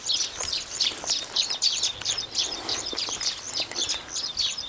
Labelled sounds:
Dead Sea Sparrow (Passer moabiticus)
- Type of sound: call
- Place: Gawr as-Safi, Aghwar Janoobiyah District, Karak Governorate, Jordan
- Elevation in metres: -390
- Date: 2023-04-05 14:30